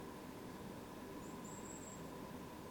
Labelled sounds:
Common Firecrest (Regulus ignicapilla)
- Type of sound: call
- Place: Arrondissement de Lyon (near Champagne-au-Mont-d'Or), Rhône, Auvergne-Rhône-Alpes, France
- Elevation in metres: 280
- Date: 2023-10-22 07:00